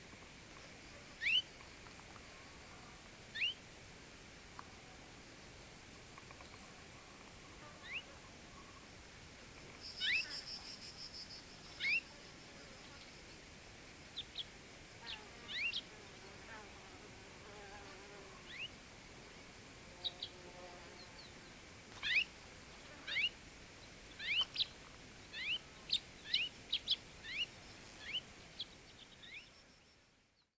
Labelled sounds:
Crested Lark (Galerida cristata)
- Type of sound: call
- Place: Arrondissement d'Arles (near Saint-Martin-de-Crau), Bouches-du-Rhône, Provence-Alpes-Côte d'Azur, France
- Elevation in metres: 20
- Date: 2021-08-03 12:30